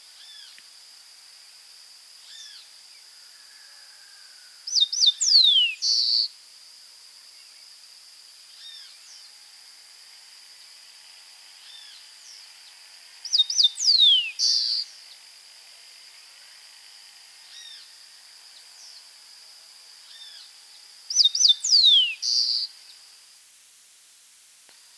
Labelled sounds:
Rufous-collared Sparrow (Zonotrichia capensis)
- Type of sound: song